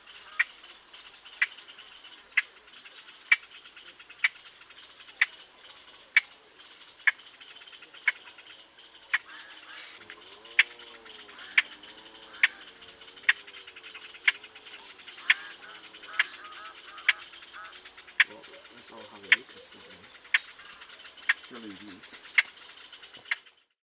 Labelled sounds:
Brown-crowned Tchagra (Tchagra australis)